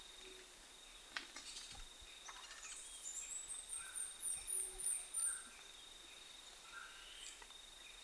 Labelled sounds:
Speckled Hummingbird (Adelomyia melanogenys)
- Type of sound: song
- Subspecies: melanogenys
- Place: Finca Buenos Aires, Vereda Los Alpes, Recetor, Casanare, Colombia
- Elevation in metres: 2050
- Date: 2015-04-11 06:30